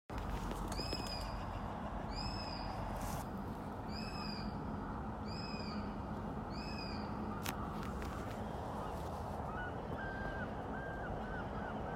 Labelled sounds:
Eurasian Sparrowhawk (Accipiter nisus)
- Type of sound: call
- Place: Highbridge CP (near Highbridge), Somerset, England, United Kingdom
- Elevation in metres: 10
- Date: 2021-08-20 07:40